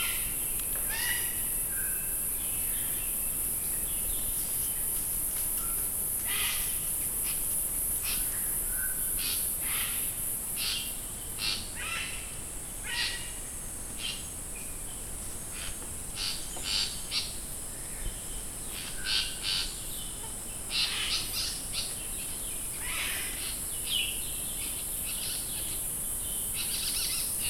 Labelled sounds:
Solomons Monarch (Symposiachrus barbatus)